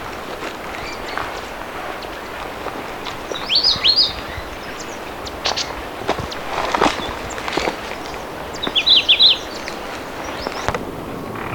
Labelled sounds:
Whistler's Warbler (Phylloscopus whistleri)
- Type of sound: song
- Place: Pulchowki Mountain, Kathmandu, Nepal
- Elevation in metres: 1500
- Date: 1999-03-09